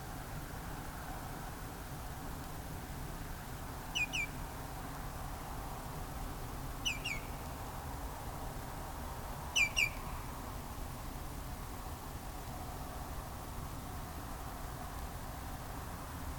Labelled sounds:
Common Greenshank (Tringa nebularia)
- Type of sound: nocturnal flight call
- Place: Harper's Island, County Cork, Ireland
- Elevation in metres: 0
- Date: 2021-07-16 02:00